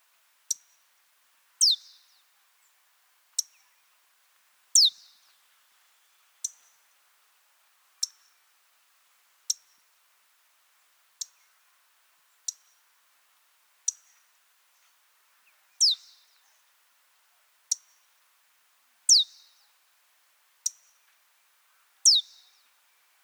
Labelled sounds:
Striped Sparrow (Oriturus superciliosus)
- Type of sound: call